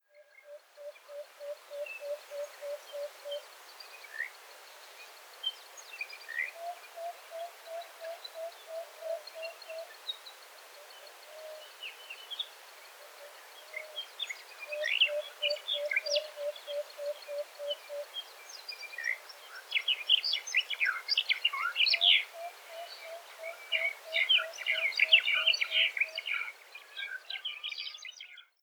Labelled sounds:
Emerald-spotted Wood Dove (Turtur chalcospilos)
- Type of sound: call
- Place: JB Marks Local Municipality, Southern DC, North West, South Africa
- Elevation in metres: 1400
- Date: 2019-10-25 05:30
- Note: Bird calling from thorn trees